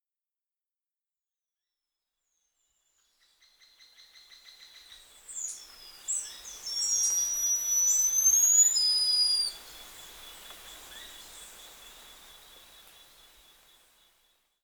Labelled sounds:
Masked Fruiteater (Pipreola pulchra)
- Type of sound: song
- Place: Oxapampa, Pasco, Peru
- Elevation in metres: 2200
- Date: 2018-03-06 06:30